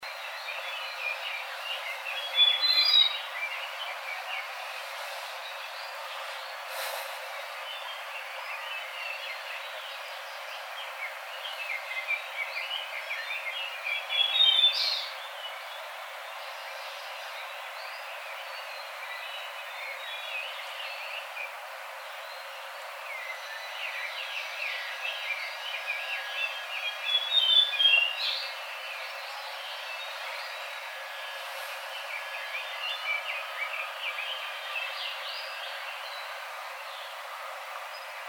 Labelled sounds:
White-tailed Robin (Myiomela leucura)
- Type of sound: song
- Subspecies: leucura
- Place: Hu Ping Shan NNR, Hunan province, China
- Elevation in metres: 1400
- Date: 2016-07-13 12:00